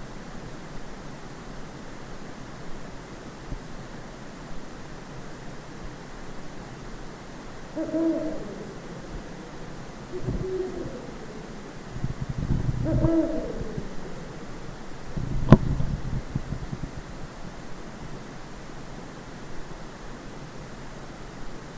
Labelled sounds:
Lesser Horned Owl (Bubo magellanicus)
- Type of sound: song